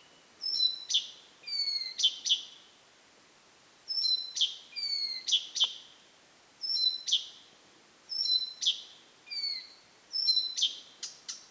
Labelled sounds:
Blyth's Reed Warbler (Acrocephalus dumetorum)
- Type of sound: song